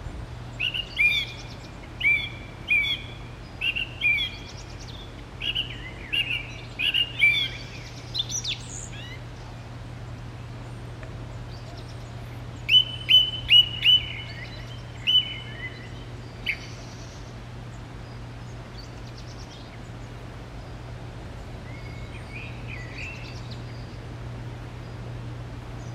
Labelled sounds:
Song Thrush (Turdus philomelos)
- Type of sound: song